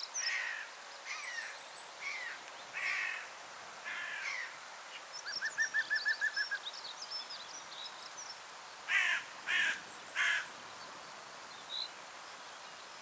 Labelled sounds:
European Green Woodpecker (Picus viridis)
- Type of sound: song